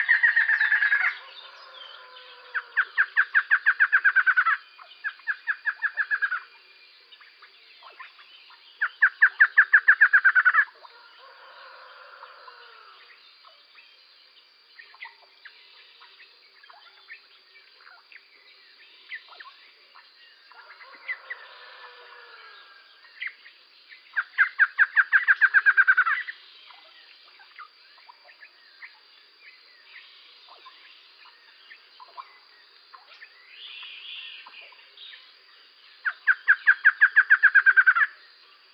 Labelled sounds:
Bar-crested Antshrike (Thamnophilus multistriatus)
- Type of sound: song
- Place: Reinita Cielo Azul ProAves Reserve, Santander, Colombia
- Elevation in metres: 1400
- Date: 2016-12-25 06:30